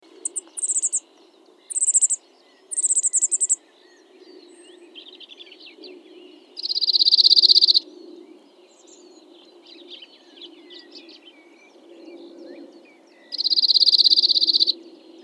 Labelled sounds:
Cirl Bunting (Emberiza cirlus)
- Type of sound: Excited nuptial calls., song
- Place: Forêt Domaniale des Trois Pignons (near Arbonne-la-Forêt), Seine-et-Marne, Île-de-France, France
- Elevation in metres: 70
- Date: 2016-04-02 07:30
- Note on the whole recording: Same male than XC31726. The excited nuptial calls are uttered when flying after the female